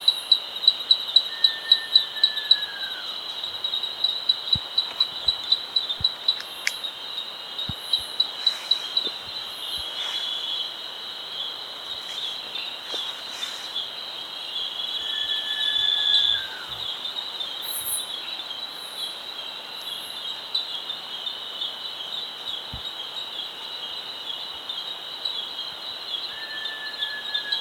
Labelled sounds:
Javan Frogmouth (Batrachostomus javensis)
- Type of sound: song
- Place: Gede Pangrango National Park, West Java Province, Java, Indonesia
- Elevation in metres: 1900
- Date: 2009-08-22
- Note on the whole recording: longer type of song